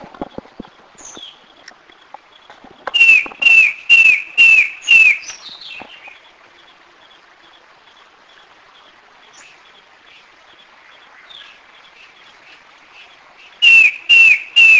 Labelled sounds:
Blue-lored Antbird (Percnostola immaculata)
- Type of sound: song
- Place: San Isidro - Andes, Venezuela
- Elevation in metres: 1500